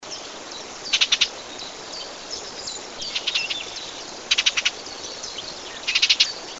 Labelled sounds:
Melodious Warbler (Hippolais polyglotta)
- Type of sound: call
- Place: Domaine du Rey, Lignairolles, France
- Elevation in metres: 225
- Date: 2008-05-18
- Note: Calling agressively from brier's in front of me